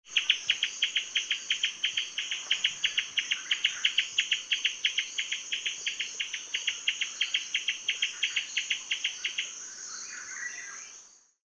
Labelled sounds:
Yellow-breasted Apalis (Apalis flavida)
- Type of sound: song
- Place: Farasutu Forest, Gambia
- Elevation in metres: 10
- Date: 2018-06-20 09:00